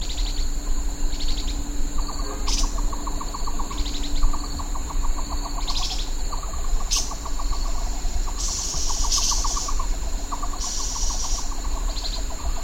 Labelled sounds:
Huet's Fulvetta (Alcippe hueti)
- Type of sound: call
- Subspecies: hueti
- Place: Guangdong province, Nan Kun Shan, China
- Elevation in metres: 550
- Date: 2011-07-04